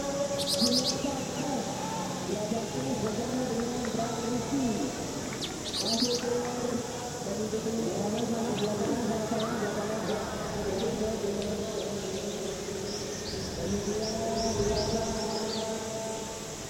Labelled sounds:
Black-winged Flycatcher-shrike (Hemipus hirundinaceus)
- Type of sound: song
- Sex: male
- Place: Mt Merapi, Java, Indonesia
- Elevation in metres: 1900
- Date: 2015-04-04 11:30